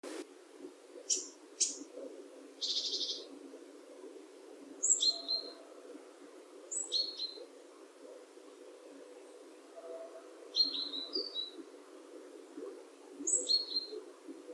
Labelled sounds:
Great Tit (Parus major)
- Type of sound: call
- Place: Augsburg, Siebenbrunn-Süd north, Germany
- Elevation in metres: 500
- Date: 2017-10-14 10:30